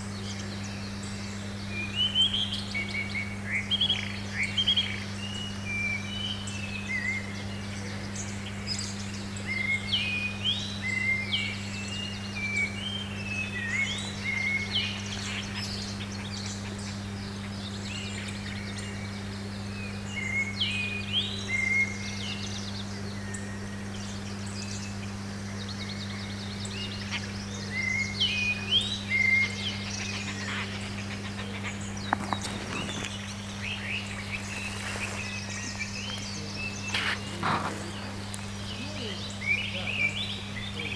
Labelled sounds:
White-throated Rock Thrush (Monticola gularis)
- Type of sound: song